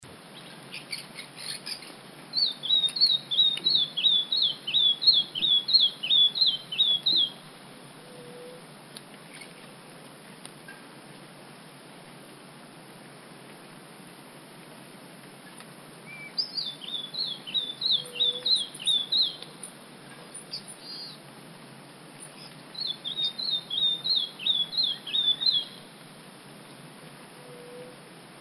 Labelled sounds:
Tropical Gnatcatcher (Polioptila plumbea)
- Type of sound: song
- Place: Ferreira Gomes, Amapá, Brazil
- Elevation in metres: 70
- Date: 2017-06-18 10:00